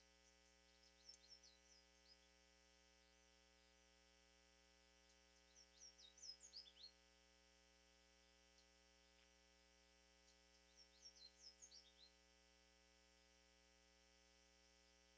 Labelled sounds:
Canada Warbler (Cardellina canadensis)
- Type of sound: song